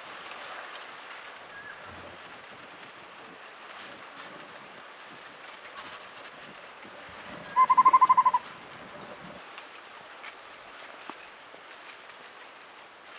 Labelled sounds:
White-browed Scimitar Babbler (Pomatorhinus schisticeps)